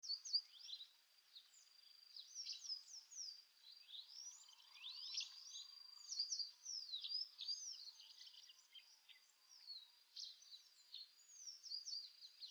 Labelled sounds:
Chinese Penduline Tit (Remiz consobrinus)
- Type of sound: song
- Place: Cape Nanhui, China
- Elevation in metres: 0
- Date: 2023-04-20 08:12